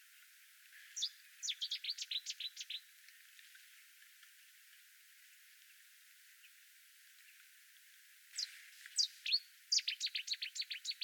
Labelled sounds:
Cetti's Warbler (Cettia cetti)
- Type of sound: song